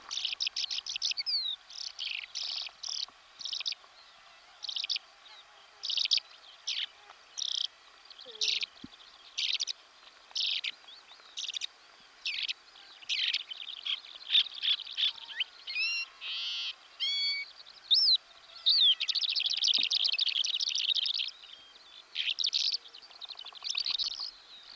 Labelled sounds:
Mediterranean Short-toed Lark (Alaudala rufescens)
- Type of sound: song
- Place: Campo de Belchite (near Codo), Zaragoza, Aragon, Spain
- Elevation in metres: 260
- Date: 2022-05-17 20:00